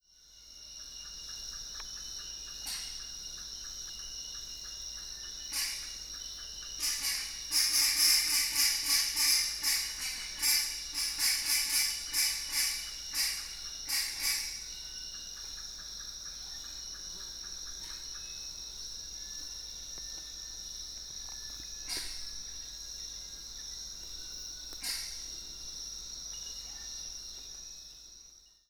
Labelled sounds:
Plumed Guineafowl (Guttera plumifera)
- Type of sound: alarm call, call
- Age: adult
- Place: Ouesso, Sangha, Congo (Brazzaville)
- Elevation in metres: 500
- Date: 2019-11-06 07:02
- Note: group of plumed guineafowl that hanged around the imbalanga station in odzala National Park. The birds could be surprised in the early morning when they were foraging on the trails in the rainforest and would then fly away making a lot of noise as can be heard from the recording